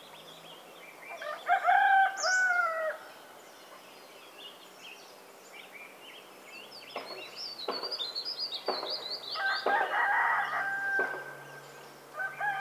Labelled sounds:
Verditer Flycatcher (Eumyias thalassinus)
- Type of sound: song